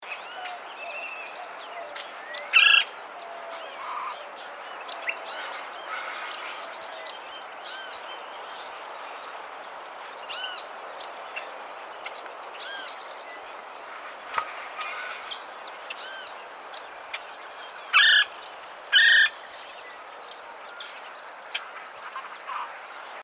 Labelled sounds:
Gila Woodpecker (Melanerpes uropygialis)
- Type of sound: call
- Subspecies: uropygialis
- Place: Cocodrilario de San Blas, Nayarit, Mexico
- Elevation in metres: 20
- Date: 2015-04-11 07:27